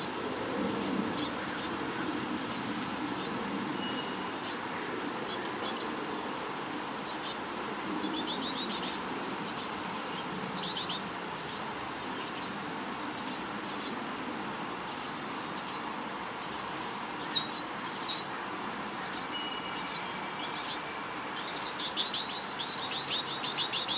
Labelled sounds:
Lesser Goldfinch (Spinus psaltria)
- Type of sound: call